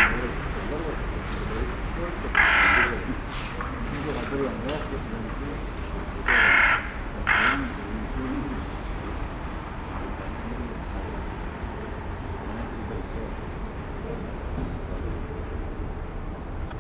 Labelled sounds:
Hooded Crow (Corvus cornix)
- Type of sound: alarm call